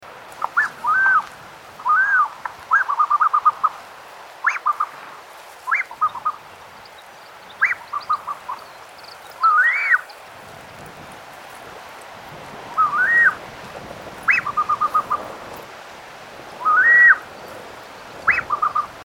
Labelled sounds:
Blue-winged Goose (Cyanochen cyanoptera)
- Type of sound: call
- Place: Jemma Plateau, Oromia, Ethiopia
- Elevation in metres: 2700
- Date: 2015-12-07